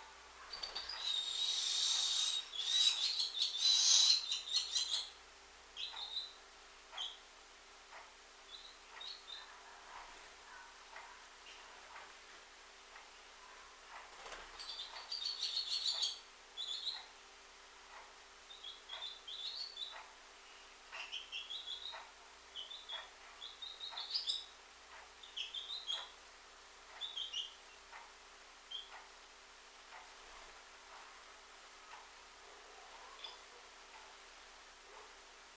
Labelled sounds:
Barn Swallow (Hirundo rustica)